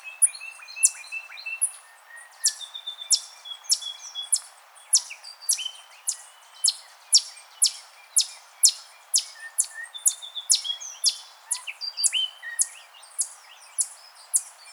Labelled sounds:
Common Bush Tanager (Chlorospingus flavopectus)
- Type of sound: song
- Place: Guacamayos Ridge, Napo, Ecuador
- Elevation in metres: 2200
- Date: 2017-09-17 06:00